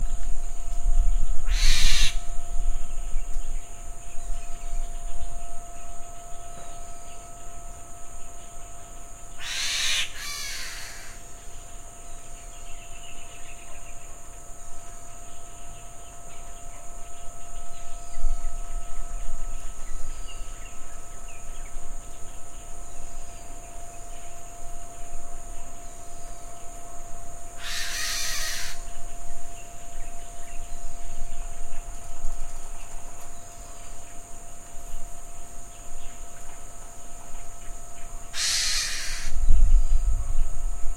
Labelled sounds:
Maroon Oriole (Oriolus traillii)
- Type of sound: call
- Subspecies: ardens
- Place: Neipu Township, Pingtung County, Taiwan
- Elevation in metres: 110
- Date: 2013-02-16 16:30